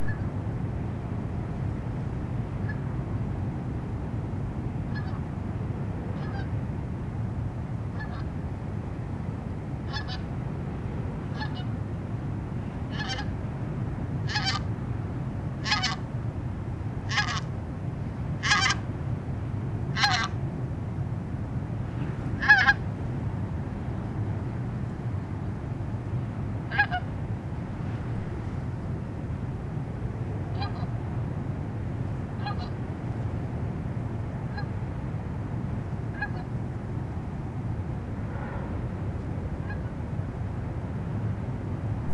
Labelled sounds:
Pink-footed Goose (Anser brachyrhynchus)
- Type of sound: nocturnal flight call
- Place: Tory Island, County Donegal, County Donegal, Ireland
- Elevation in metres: 10
- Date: 2021-09-25 03:00